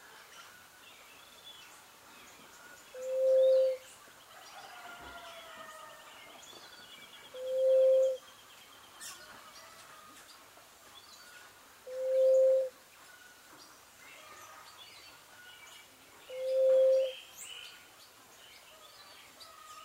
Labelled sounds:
Grey-fronted Dove (Leptotila rufaxilla)
- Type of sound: song